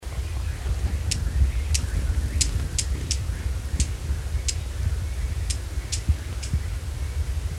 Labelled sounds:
Flame-throated Sunangel (Heliangelus micraster)
- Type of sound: call, call at feeder
- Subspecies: micraster
- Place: Zamora-Chinchipe: Reserva Tapichalaca, Ecuador
- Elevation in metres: 2450
- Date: 2003-01-25 7:45